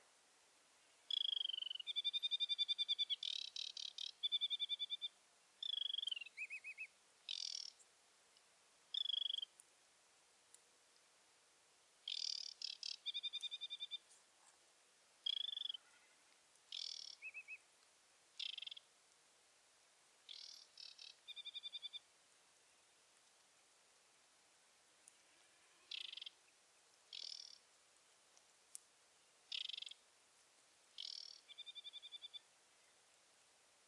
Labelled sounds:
Aquatic Warbler (Acrocephalus paludicola)
- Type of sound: song
- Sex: male
- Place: Lawki Swamp, Biebrza NP, Gm. Trzcianne, moniecki, podlaskie, Poland
- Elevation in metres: 100
- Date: 2020-06-16 8:40